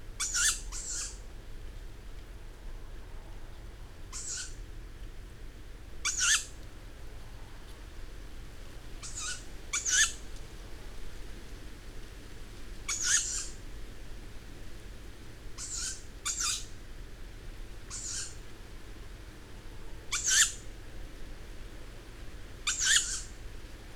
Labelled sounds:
Tawny Owl (Strix aluco)
- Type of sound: call